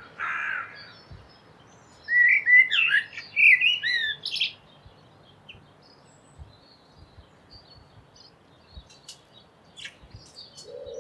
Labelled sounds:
Common Blackbird (Turdus merula)
- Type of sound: song